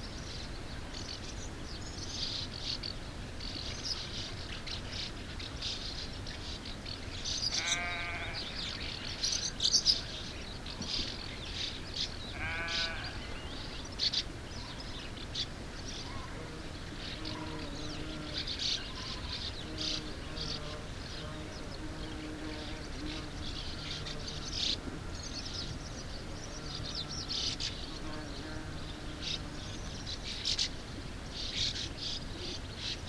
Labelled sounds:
Sand Martin (Riparia riparia)